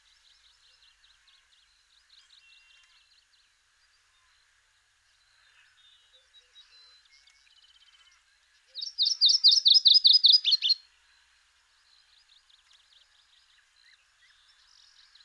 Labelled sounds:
Black-polled Yellowthroat (Geothlypis speciosa)
- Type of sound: song